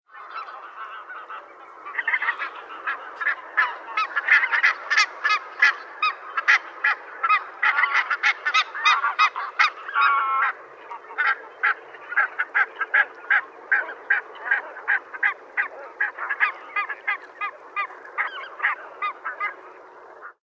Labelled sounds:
Greylag Goose (Anser anser)
- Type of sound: call
- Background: (Achtergrond: Kolgans)
- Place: Lauwersmeer, Friesland, Netherlands
- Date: 2008-02-09 11:25